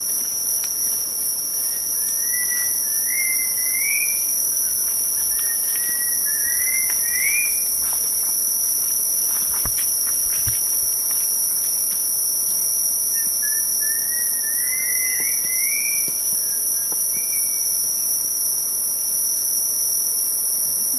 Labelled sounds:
Fraser's Rufous Thrush (Stizorhina fraseri)
- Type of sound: song
- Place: Buhoma, Bwindi Impenetrable Forest, Uganda
- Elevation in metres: 1500
- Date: 2013-02-20 10:30